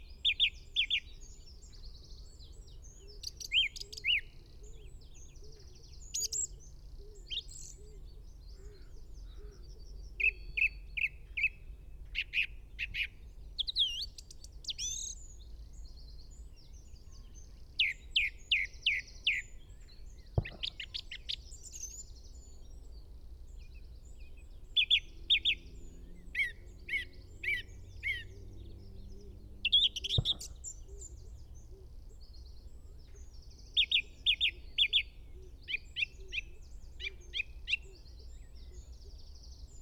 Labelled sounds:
Song Thrush (Turdus philomelos)
- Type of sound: song